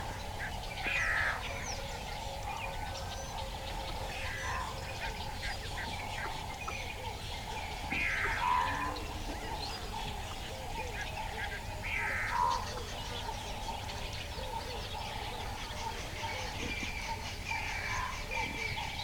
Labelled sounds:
Tropical Boubou (Laniarius major)
- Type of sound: duet
- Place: Mahove Tent Camp, Gonarezhou National Park, Zimbabwe
- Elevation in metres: 170
- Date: 2022-03-31 07:00